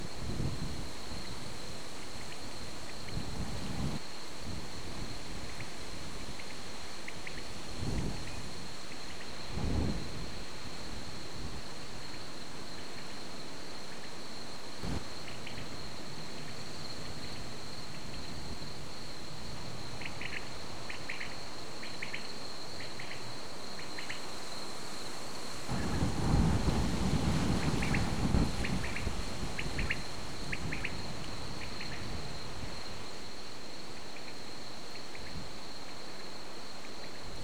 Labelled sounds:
Common Quail (Coturnix coturnix)
- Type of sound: nocturnal flight call
- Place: Beaumont-lès-Valence, Drôme, Auvergne-Rhône-Alpes, France
- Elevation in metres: 150
- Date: 2020-05-06 00:28